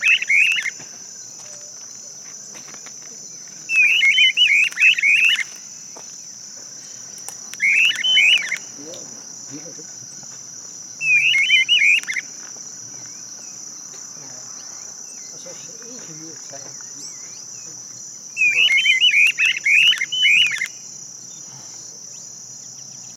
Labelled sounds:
Streamer-tailed Tyrant (Gubernetes yetapa)